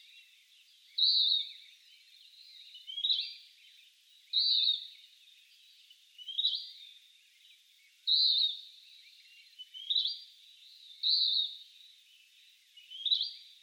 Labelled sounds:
Western Wood Pewee (Contopus sordidulus)
- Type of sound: dawn song